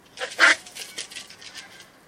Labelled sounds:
Hooded Crow (Corvus cornix)
- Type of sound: subsong
- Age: juvenile
- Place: Berlin-Kreuzberg, Germany
- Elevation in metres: 40
- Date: 2022-08-17 08:30
- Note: Grunt of a juvenile Hooded crows (Corvus cornix). Urban enviroment with maple, poplar, basswood and plane trees, and also some bushes and lawns. Feeding place covered with gravel. 23°C, light wind, humid, clear sky with a few clouds. WS853. Gain: 10 dB; NR: -9 dB; LPF: No; HPF: No. Bird ID verified by automatic wildlife camera